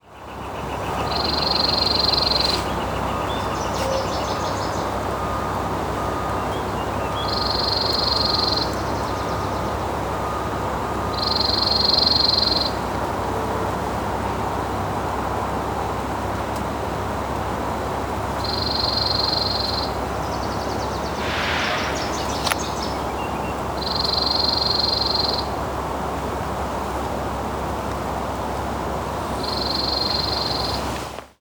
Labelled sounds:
Dark-eyed Junco (Junco hyemalis)
- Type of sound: song
- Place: Connor's Bog, Anchorage Municipality, Alaska, United States
- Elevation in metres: 20
- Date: 2023-05-31 10:00